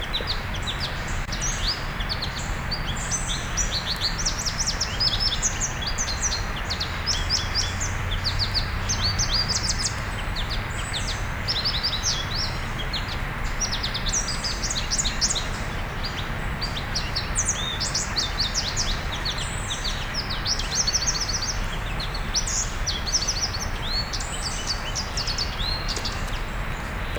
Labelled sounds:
American Goldfinch (Spinus tristis)
- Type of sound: song
- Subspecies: tristis
- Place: Chewacla State Park, Alabama, United States
- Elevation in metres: 180
- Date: 2015-04-18 07:30